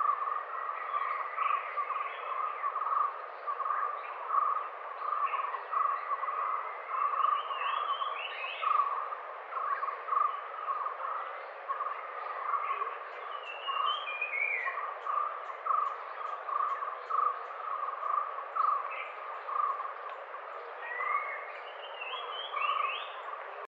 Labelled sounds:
White-cheeked Barbet (Psilopogon viridis)
- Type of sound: song